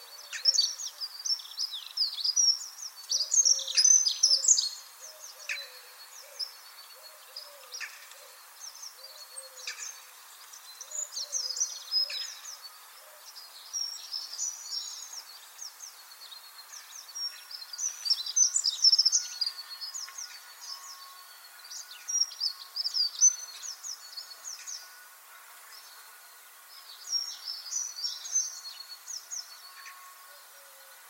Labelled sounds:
Dunnock (Prunella modularis)
- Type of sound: song
- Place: Brederolaan, Eindhoven, Noord-Brabant, Netherlands
- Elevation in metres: 20
- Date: 2022-04-15 08:02